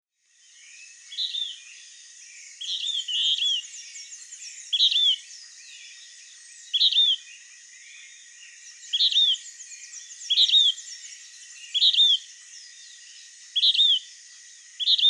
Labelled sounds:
Yellow-bellied Elaenia (Elaenia flavogaster)
- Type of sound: dawn song
- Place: Esquinas lodge, Piedras Blancas NP, Puntarenas, Costa Rica
- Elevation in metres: 100
- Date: 2010-03-22 05:25